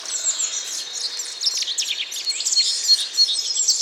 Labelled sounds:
Common Chaffinch (Fringilla coelebs)
- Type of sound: call, nuptial call
- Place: Ville-d'Avray, Hauts-de-Seine, Île-de-France, France
- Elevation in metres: 130
- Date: 2020-04-04 07:00